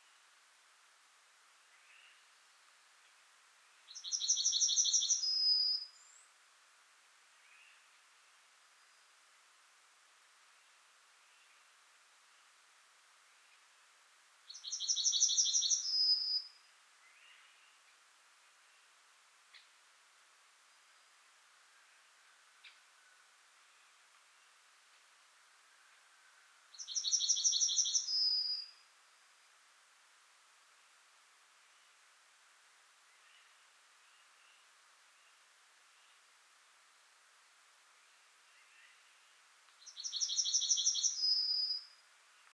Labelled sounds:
Yellowhammer (Emberiza citrinella)
- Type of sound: song